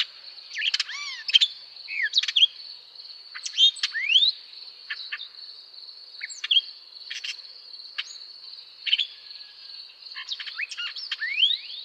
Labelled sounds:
Hooded Oriole (Icterus cucullatus)
- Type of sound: dawn song